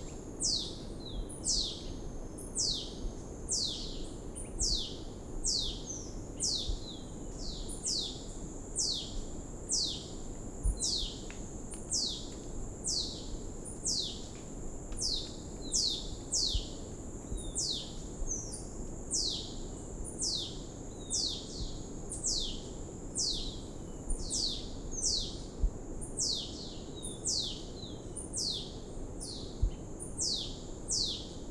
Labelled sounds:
Fulvous Shrike-Tanager (Lanio fulvus)
- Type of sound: song